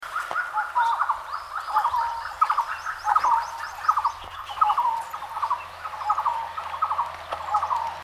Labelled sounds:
Lineated Barbet (Psilopogon lineatus)
- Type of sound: song
- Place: Kaladhungi, Nainital, Uttarakhand, India
- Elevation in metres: 420
- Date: 2016-04-06 08:30